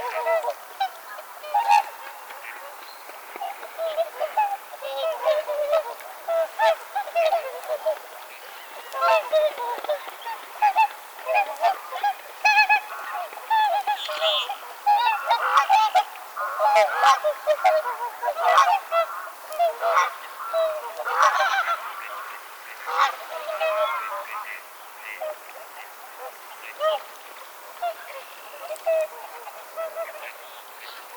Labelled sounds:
Whooper Swan (Cygnus cygnus)